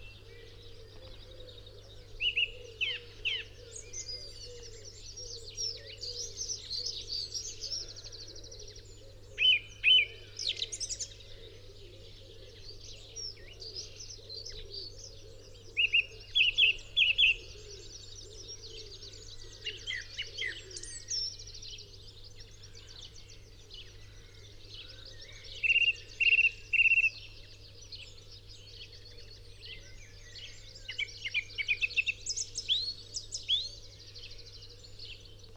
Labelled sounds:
Song Thrush (Turdus philomelos)
- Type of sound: song